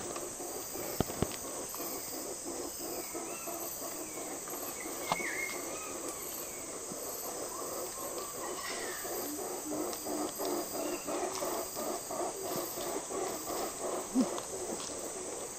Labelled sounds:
Blyth's Hornbill (Rhyticeros plicatus)
- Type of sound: flight call
- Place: Karawari Lodge, East Sepik Province, Papua New Guinea
- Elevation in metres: 50
- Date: 2017-09-30 09:30
- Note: Flight wing noise